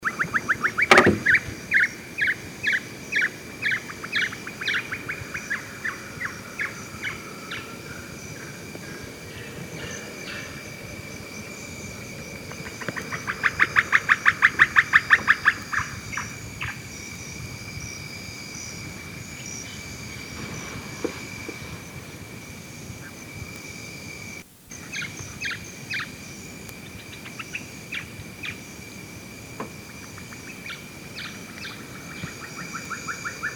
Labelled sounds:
Pacific Pygmy Owl (Glaucidium peruanum)
- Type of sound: song
- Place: Manabí: Agua Blanca, Ecuador
- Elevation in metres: 50
- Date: 1990-12-27 20:30